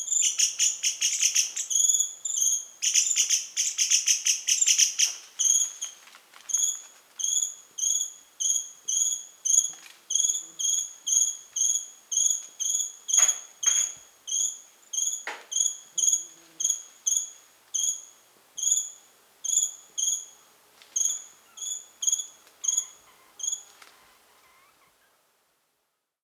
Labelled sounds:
Dark-backed Sibia (Heterophasia melanoleuca)
- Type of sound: call